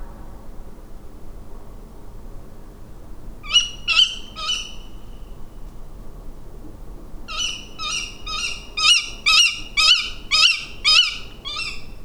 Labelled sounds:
Tawny Owl (Strix aluco)
- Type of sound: call
- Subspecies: sylvatica
- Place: Great Britain (near Shirley), West Midlands, England, United Kingdom
- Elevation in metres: 130
- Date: 2023-10-02 02:08
- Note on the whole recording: No modifications to this recording of a Tawny Owl calling in a suburban West Midlands garden